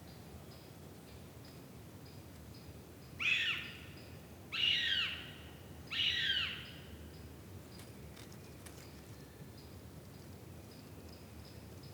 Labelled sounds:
Northern Goshawk (Accipiter gentilis)